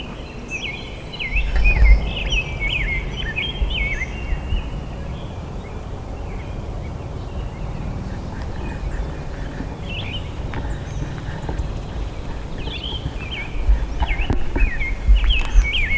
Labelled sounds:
Rose-breasted Grosbeak (Pheucticus ludovicianus)
- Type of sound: song